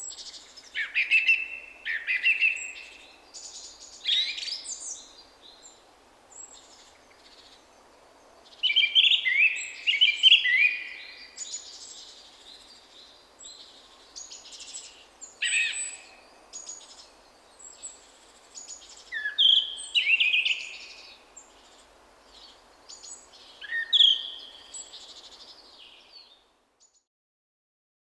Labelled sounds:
Song Thrush (Turdus philomelos)
- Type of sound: song